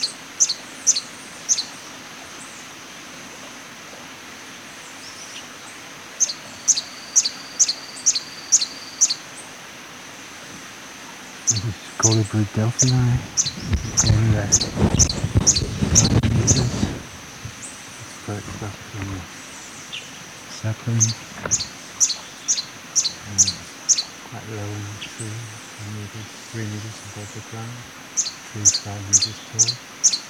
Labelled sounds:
Brown Violetear (Colibri delphinae)
- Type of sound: song